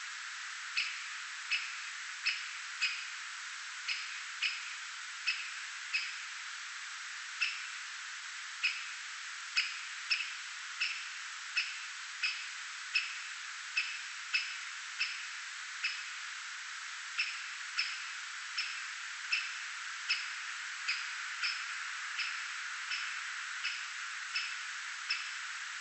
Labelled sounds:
Great Spotted Woodpecker (Dendrocopos major)
- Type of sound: call